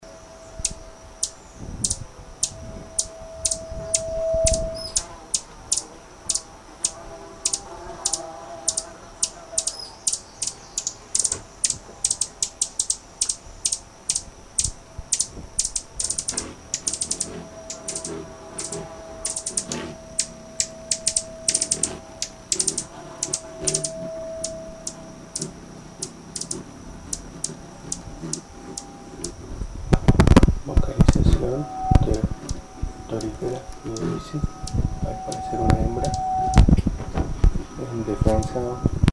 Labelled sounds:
Green-fronted Lancebill (Doryfera ludovicae)
- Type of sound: alarm call
- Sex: female
- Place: Area natural el sutu Mistrato, Risaralda, Colombia
- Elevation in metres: 1800
- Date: 2014-01-11 07:00